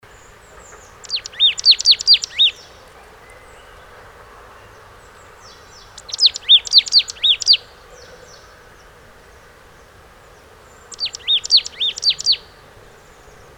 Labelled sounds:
Marsh Tit (Poecile palustris)
- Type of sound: song
- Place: Poland Łomianki (near Łomianki Dolne), Warsaw West County, Masovian Voivodeship, Poland
- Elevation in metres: 80
- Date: 2013-04-11 15:40